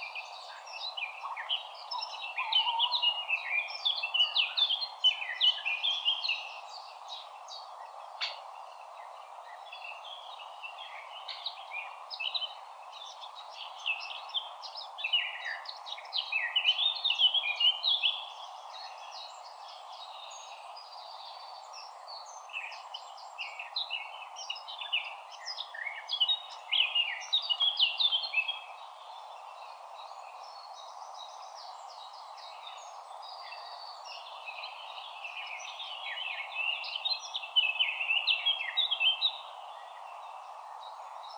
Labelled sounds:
Eurasian Blackcap (Sylvia atricapilla)
- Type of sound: song